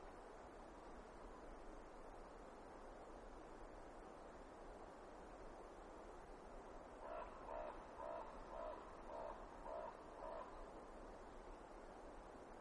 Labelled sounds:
Northern Raven (Corvus corax)
- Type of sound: call
- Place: Walker Lake North, Alaska, United States
- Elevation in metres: 214
- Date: 2014-07-07